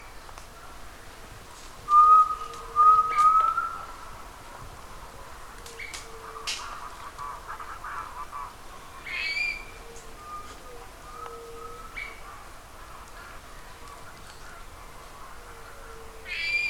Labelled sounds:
Undulated Tinamou (Crypturellus undulatus)
- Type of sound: song
- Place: Pantanal, Pixaim area, Mato Grosso, Brazil
- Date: 2005-07-31 08:45
- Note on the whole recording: ID certainty 100%. (Archiv. tape 378 side B track 38 seq. D)